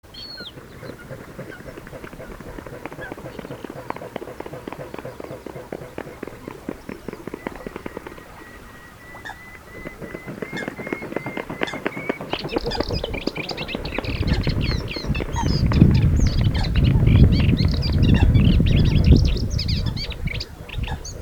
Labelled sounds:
Mute Swan (Cygnus olor)
- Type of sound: noise of wings
- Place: Priyutnenskiy rayon, Respublika Kalmykiya, Russian Federation
- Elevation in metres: 10
- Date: 2017-04-13 06:00